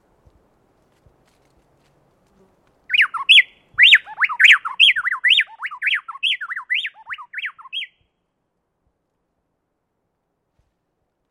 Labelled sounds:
Plain-tailed Wren (Pheugopedius euophrys)
- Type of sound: duet
- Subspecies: longipes
- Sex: female, male
- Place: Baeza, Quijos, Napo, Ecuador
- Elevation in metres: 2300
- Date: 2016-02-01 12:30